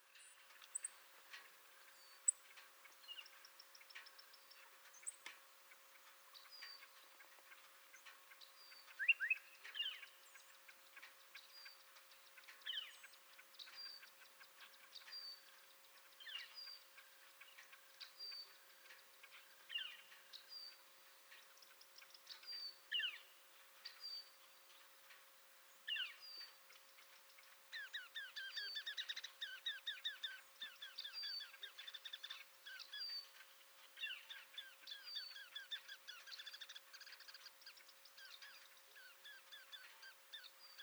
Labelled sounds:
Curve-billed Thrasher (Toxostoma curvirostre)
- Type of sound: call